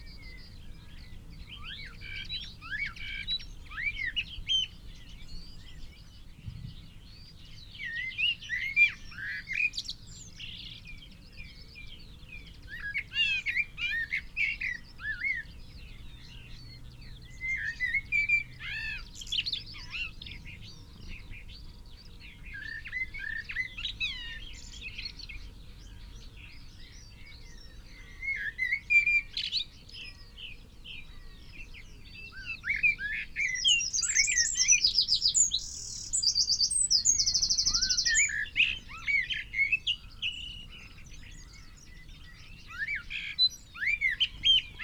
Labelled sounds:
Common Blackbird (Turdus merula)
- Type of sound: song, subsong
- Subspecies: merula
- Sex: male
- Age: adult
- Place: Ryedale District (near Helperthorpe), North Yorkshire, England, United Kingdom
- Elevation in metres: 80
- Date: 2023-04-30 06:04